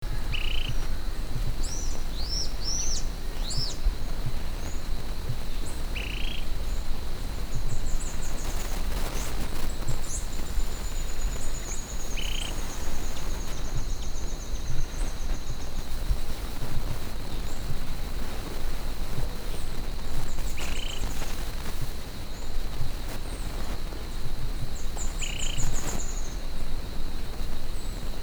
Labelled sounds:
Yellow Tyrannulet (Capsiempis flaveola)
- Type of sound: song
- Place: Distrito Metropolitano de Quito, Pichincha, Parroquia Nanegalito, Nueva Granada, Hacienda Los Yumbos, Ecuador
- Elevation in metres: 1600
- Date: 2020-08-30 07:22